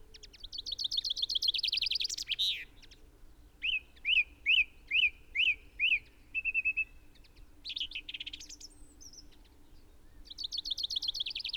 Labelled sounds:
Song Thrush (Turdus philomelos)
- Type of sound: song